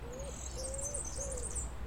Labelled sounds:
European Serin (Serinus serinus)
- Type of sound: call, subsong
- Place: Baix Camp (near Cambrils), Tarragona, Catalunya, Spain
- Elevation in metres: 0
- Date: 2020-06-13 11:30